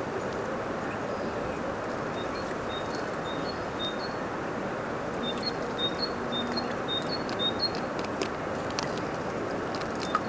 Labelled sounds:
Great Tit (Parus major)
- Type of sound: song